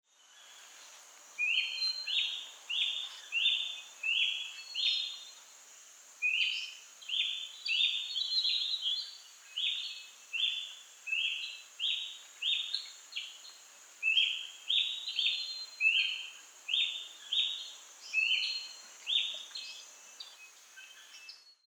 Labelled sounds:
Red-tailed Greenbul (Criniger calurus)
- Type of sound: song
- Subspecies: emini
- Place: Kirimia, Semuliki National Park, Bundibugyo, Western Region, Uganda
- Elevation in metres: 700
- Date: 2015-03-07 08:06
- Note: Habitat: secondary evergreen forest, primary evergreen forest